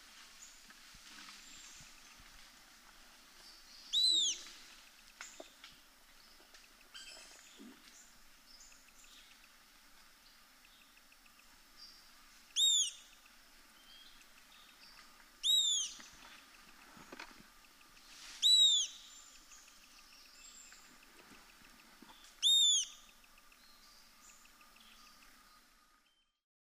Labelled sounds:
Yellow-bellied Tyrannulet (Ornithion semiflavum)
- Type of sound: call